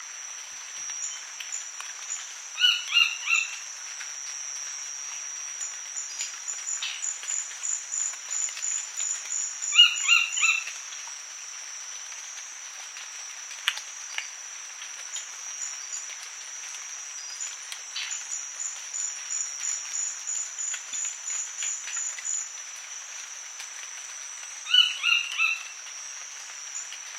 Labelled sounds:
Buff-throated Foliage-gleaner (Automolus ochrolaemus)
- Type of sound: song
- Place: Kourou, piste de la Montagne Plomb, French Guiana
- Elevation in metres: 10
- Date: 2018-10-14 18:00